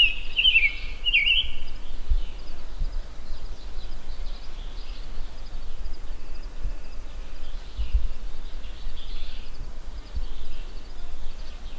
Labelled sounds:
Summer Tanager (Piranga rubra)
- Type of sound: song